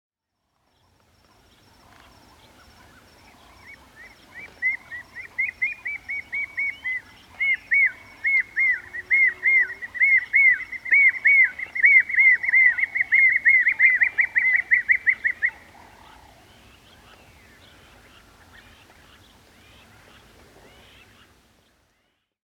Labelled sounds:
Spotted Thick-knee (Burhinus capensis)
- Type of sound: song
- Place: Northern Tuli Game Reserve, Botswana
- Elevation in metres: 550
- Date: 2023-09-10 05:30